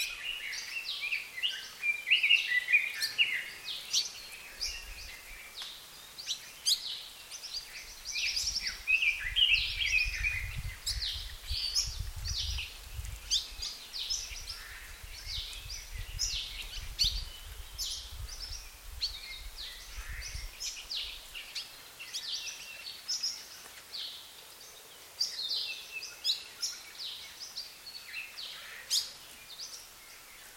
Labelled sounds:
Hawaii Creeper (Loxops mana)